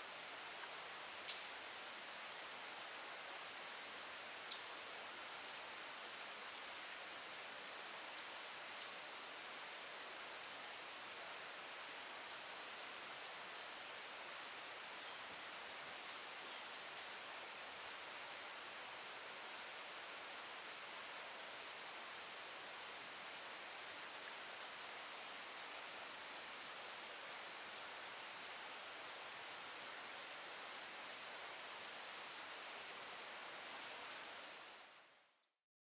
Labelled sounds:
Tit Berrypecker (Oreocharis arfaki)
- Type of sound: call
- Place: Bilbilokabip, Ok Tedi headwaters, Western Province, Papua New Guinea
- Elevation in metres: 1800
- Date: 2013-02-12 13:00